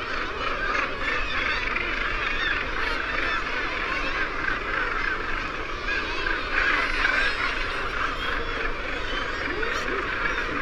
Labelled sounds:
Black-legged Kittiwake (Rissa tridactyla)